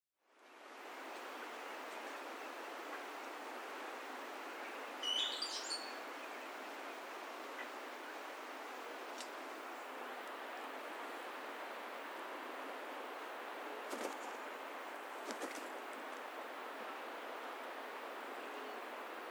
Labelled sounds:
Giant Cowbird (Molothrus oryzivorus)
- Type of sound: call, song
- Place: Refugio Los Volcanes, Bolivia
- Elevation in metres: 1100
- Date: 2016-09-06 12:00
- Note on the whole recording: Natural song and calls given from an unseen bird near oropendula nesting colony near lodge clearing